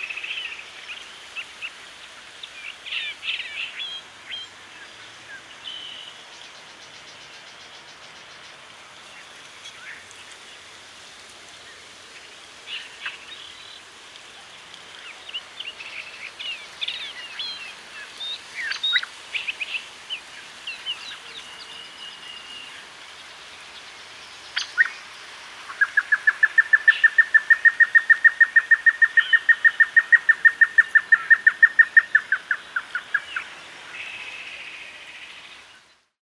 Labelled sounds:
Groove-billed Ani (Crotophaga sulcirostris)
- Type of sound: call, song
- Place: San Ygnacio, Zapata Co, Texas, United States
- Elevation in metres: 90
- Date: 2015-05-10 12:32
- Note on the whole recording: I saw it before it made this song calls include: 0:32